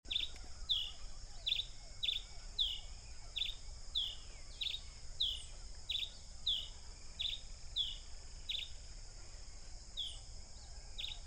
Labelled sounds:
Red-shouldered Tanager (Tachyphonus phoenicius)
- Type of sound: song
- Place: Inírida, Guainía, Colombia
- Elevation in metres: 110
- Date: 2017-02-15 06:00
- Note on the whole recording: Dawn song by male in isolated bush at edge of white-sand forest